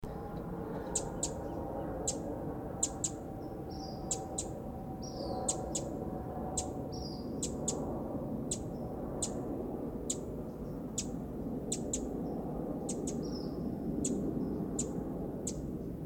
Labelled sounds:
Pacific Wren (Troglodytes pacificus)
- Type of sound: call
- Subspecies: pacificus
- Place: San Diego, San Diego, California, United States
- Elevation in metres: 100
- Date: 2012-12-02 07:00
- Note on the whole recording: Scolding call elicited after playing a different Pacific Wren scold call